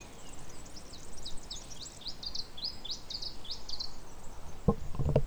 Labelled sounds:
Iberian Chiffchaff (Phylloscopus ibericus)
- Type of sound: song
- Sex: male
- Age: adult
- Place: Lagoa da Estacada, Portugal
- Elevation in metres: 0
- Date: 2023-03-17 10:27